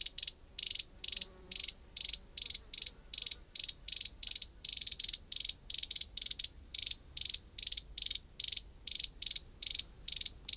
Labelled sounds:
Long-billed Crombec (Sylvietta rufescens)
- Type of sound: call